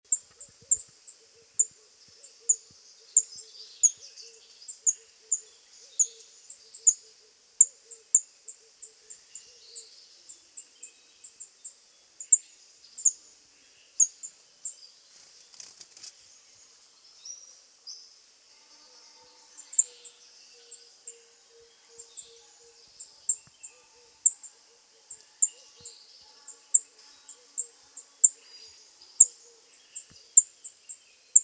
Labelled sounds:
Green Twinspot (Mandingoa nitidula)
- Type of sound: call
- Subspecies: chubbi
- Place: Bishangari Forest, Lake Langano, Oromia, Ethiopia
- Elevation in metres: 1600
- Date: 2015-12-24